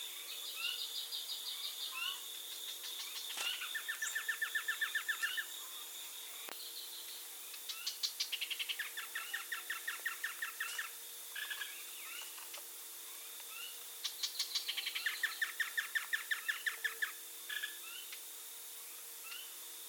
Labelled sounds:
Chattering Gnatwren (Ramphocaenus sticturus)